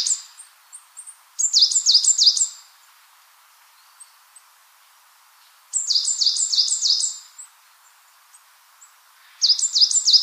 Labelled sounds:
Coal Tit (Periparus ater)